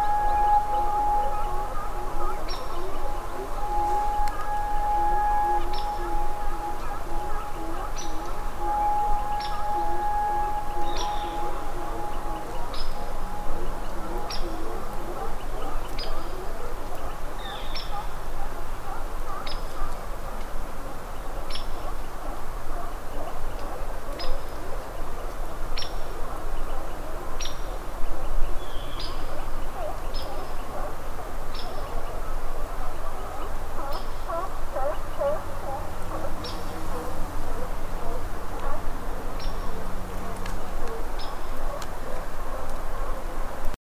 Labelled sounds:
Hairy Woodpecker (Leuconotopicus villosus)
- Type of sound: call